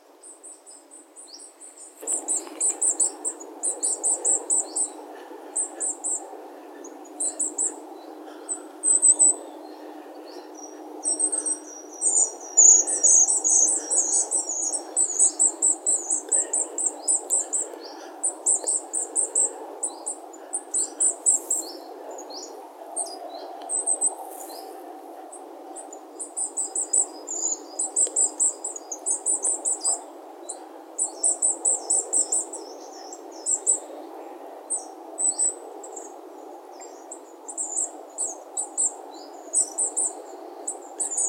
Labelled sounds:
Short-toed Treecreeper (Certhia brachydactyla)
- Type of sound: call
- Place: Bobingen / Schwettinger -in Bayern, Germany
- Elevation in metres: 516
- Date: 2018-09-26